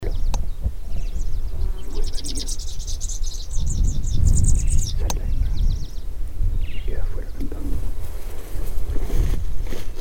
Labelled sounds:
Greater Yellow Finch (Sicalis auriventris)
- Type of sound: song
- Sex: male
- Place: Cerro Curamalal (Serranías de Ventania), Pdo. Saavedra, Pcia. Buenos Aires, Argentina
- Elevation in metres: 956
- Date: 2015-11-30 10:00
- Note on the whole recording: Sicalis holmbergi: Ind 3 BLL483-01C (from A,B). Lopez-Lanus (2017) A new species of Yellow-Finch (Thraupidae: Sicalis) from